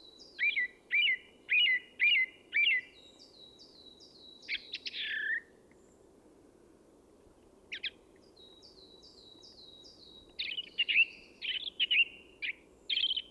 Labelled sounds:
Song Thrush (Turdus philomelos)
- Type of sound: song